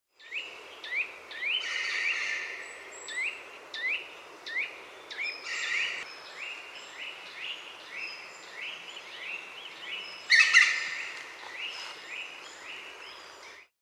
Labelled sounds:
European Green Woodpecker (Picus viridis)
- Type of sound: flight call
- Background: (Achtergrond : Boomklever)
- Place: Waharday, Luxembourg, Belgium
- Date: 2007-03-17 18:30